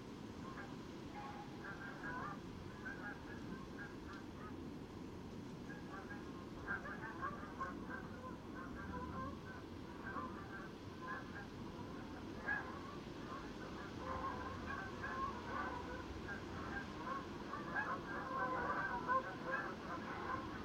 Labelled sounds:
Canada Goose (Branta canadensis)
- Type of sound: nocturnal flight call